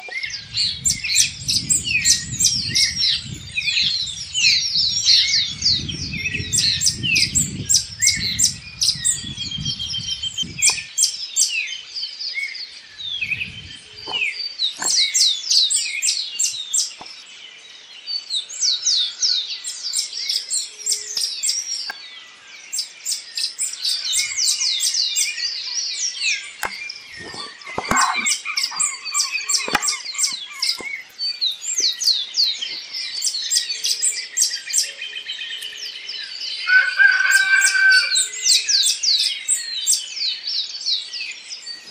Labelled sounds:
Blue-and-yellow Tanager (Rauenia bonariensis)
- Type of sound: song
- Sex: male
- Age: adult
- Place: Bagé, State of Rio Grande do Sul, Brazil
- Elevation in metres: 240
- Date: 2021-11-06 5:28